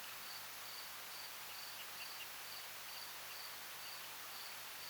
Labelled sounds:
Water Rail (Rallus aquaticus)
- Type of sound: nocturnal flight call
- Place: Waltenheim, Haut-Rhin, Grand Est, France
- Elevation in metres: 280
- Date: 2020-05-23 02:05
- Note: Recorded with Olympus LS-P4 High-pass filter 1000Hz. -12cB. Amplify 15dB